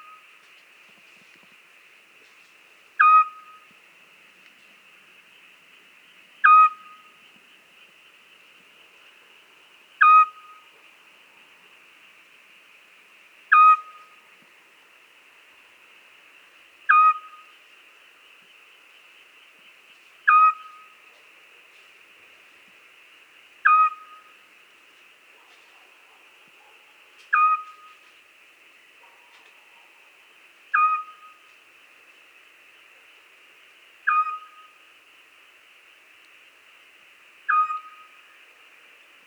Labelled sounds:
Eurasian Scops Owl (Otus scops)
- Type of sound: song